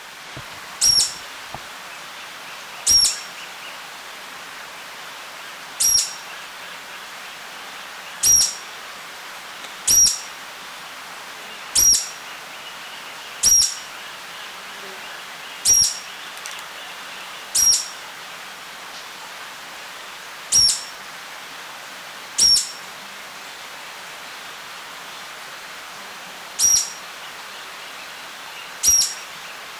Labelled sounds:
Rufous-breasted Flycatcher (Leptopogon rufipectus)
- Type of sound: song
- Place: Alto Bonito, Cañón del río Barbas, Vereda Cruces, Filandia, Quindío, Colombia
- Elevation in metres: 1850
- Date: 2009-03-13 09:05